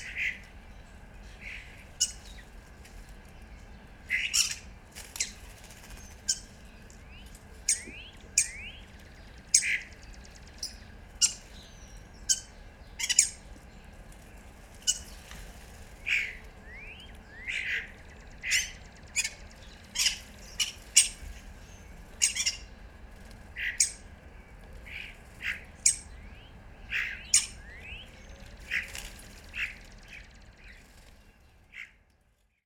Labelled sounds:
Common Starling (Sturnus vulgaris)